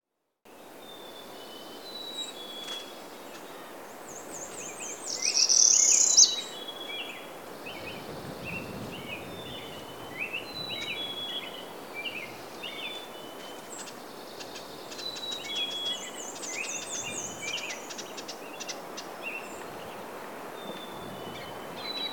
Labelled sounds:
Northern Parula (Setophaga americana)
- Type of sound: song
- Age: adult
- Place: Afton Road, North Marsh, Canada
- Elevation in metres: 10
- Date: 2021-05-16 07:26